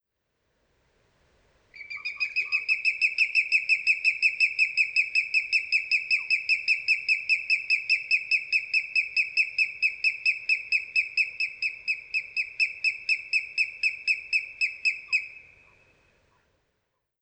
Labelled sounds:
Common Greenshank (Tringa nebularia)
- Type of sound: alarm call
- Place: Kylören, Västerbottens län, Sweden
- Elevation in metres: 0
- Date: 2022-05-07 04:00